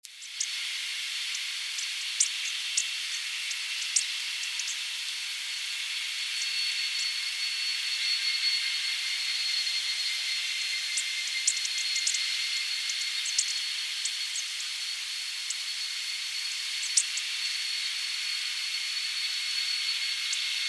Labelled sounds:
American Bushtit (Psaltriparus minimus)
- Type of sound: call
- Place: Willamette Bluff, North Portland, Multnomah County, Oregon, United States
- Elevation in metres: 50
- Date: 2019-08-14 09:47